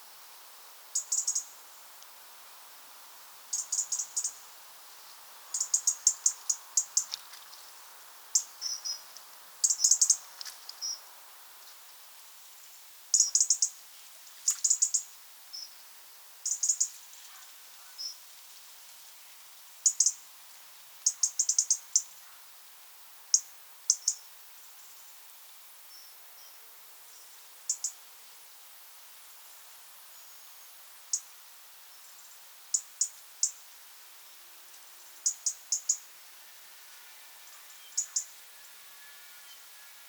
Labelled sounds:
European Robin (Erithacus rubecula)
- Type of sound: alarm call